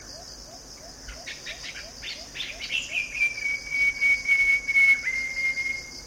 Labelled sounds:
Seram Golden Bulbul (Hypsipetes affinis)
- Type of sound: song
- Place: Seram; on the Trans-Seram Highway, Indonesia
- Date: 1998-03-13